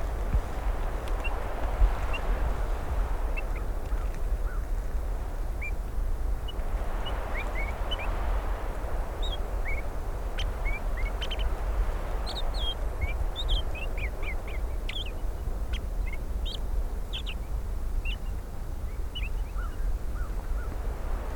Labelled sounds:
Pine Grosbeak (Pinicola enucleator)
- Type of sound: Subsong